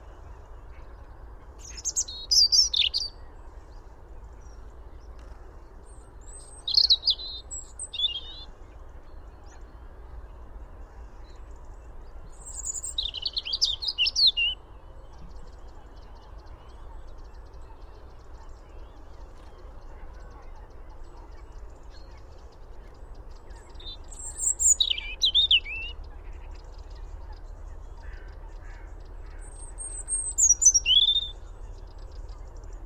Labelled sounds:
European Robin (Erithacus rubecula)
- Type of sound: song